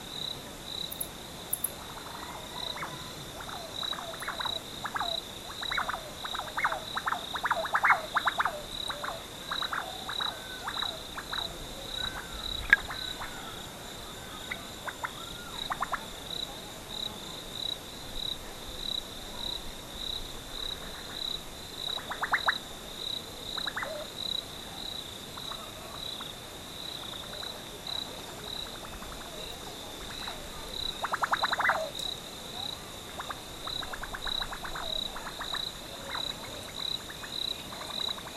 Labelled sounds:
Slender-tailed Nightjar (Caprimulgus clarus)
- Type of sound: call